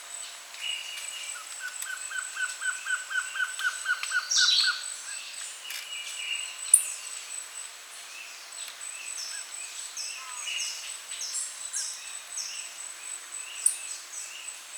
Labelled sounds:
Lesser Greenlet (Pachysylvia decurtata)
- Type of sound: song